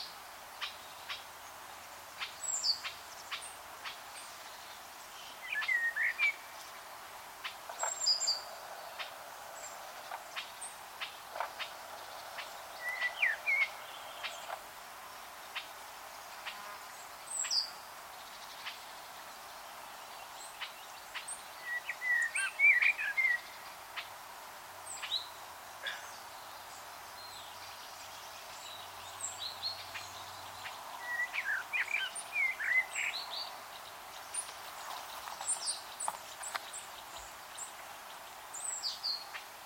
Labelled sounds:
Garden Warbler (Sylvia borin)
- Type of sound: call